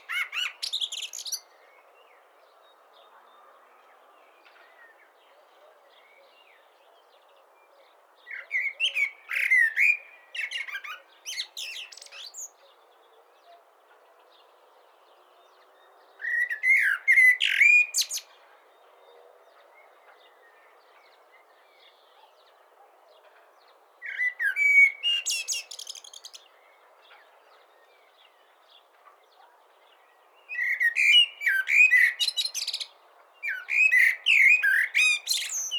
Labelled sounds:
Common Blackbird (Turdus merula)
- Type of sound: song